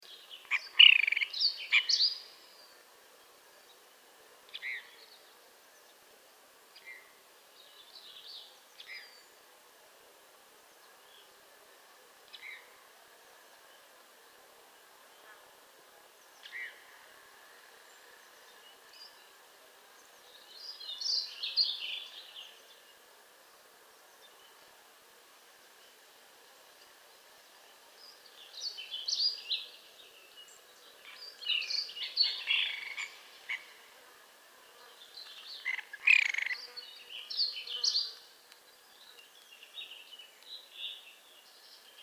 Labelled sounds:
Ash-throated Flycatcher (Myiarchus cinerascens)
- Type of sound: call, interaction calls
- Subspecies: cinerascens
- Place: Mike's Sky Rancho, Sierra San Pedro Martir, Baja California, Mexico
- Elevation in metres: 1200
- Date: 2021-05-18 15:31